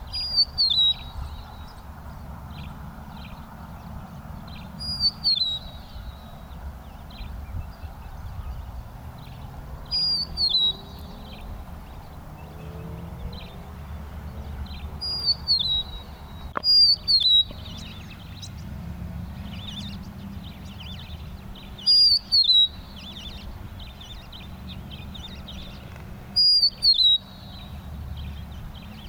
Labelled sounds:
Rufous-naped Lark (Mirafra africana)
- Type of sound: song